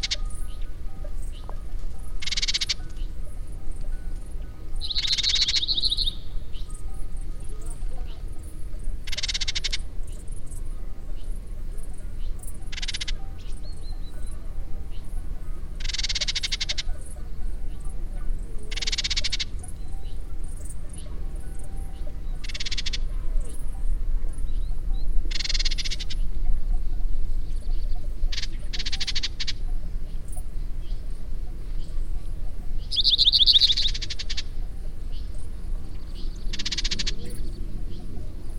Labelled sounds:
Melodious Warbler (Hippolais polyglotta)
- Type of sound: alarm call